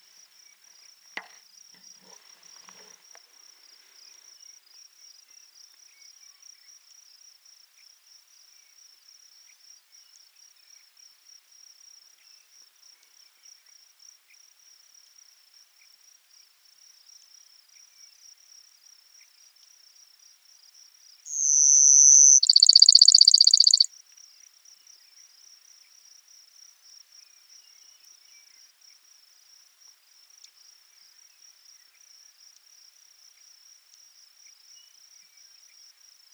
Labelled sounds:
Brewer's Sparrow (Spizella breweri)
- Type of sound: song